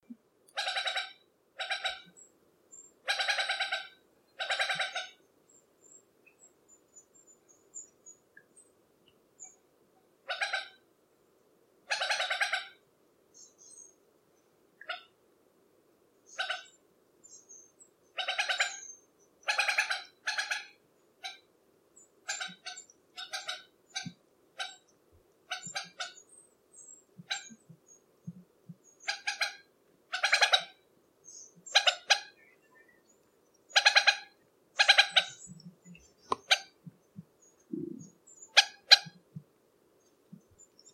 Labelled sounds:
Chestnut-throated Huet-huet (Pteroptochos castaneus)
- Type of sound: call
- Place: Altos de Lircay NP, Chile
- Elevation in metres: 1200
- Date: 2015-04-21 08:30